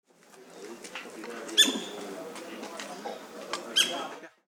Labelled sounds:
Streak-throated Woodpecker (Picus xanthopygaeus)
- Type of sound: call
- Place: Idukki, Kerala, India
- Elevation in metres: 1500
- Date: 2014-11-29 7:06